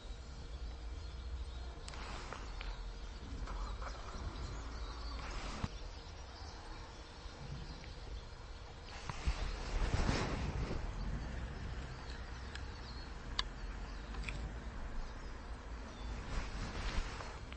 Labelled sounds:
Eurasian Siskin (Spinus spinus)